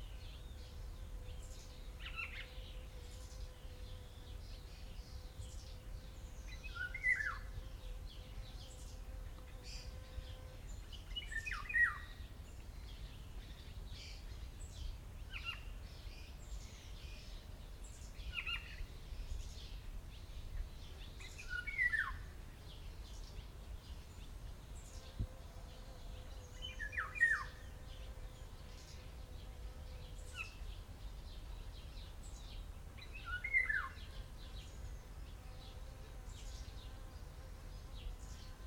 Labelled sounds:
Eurasian Golden Oriole (Oriolus oriolus)